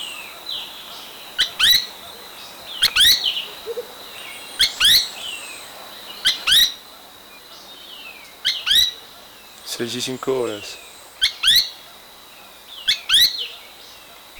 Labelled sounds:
Azara's Spinetail (Synallaxis azarae)
- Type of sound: song